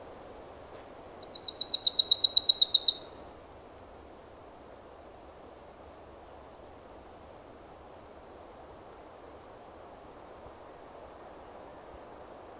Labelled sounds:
Pine Warbler (Setophaga pinus)
- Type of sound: song
- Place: Singleton, Grimes County, Texas, United States
- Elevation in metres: 100
- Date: 1990-04-01 10:30
- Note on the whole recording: This recording was made near the small town of Singleton in East Texas. The region is a pine forest and this breeding plumage male was singing from the top of a mature pine tree. There were many other males of this species singing in the area. The original recording is now archived at the Dudley T. Dougherty Natural Sounds Collection in Normanna, Texas. Equipment was a Panasonic SV250 cassette recorder and a Sennheiser ME88 microphone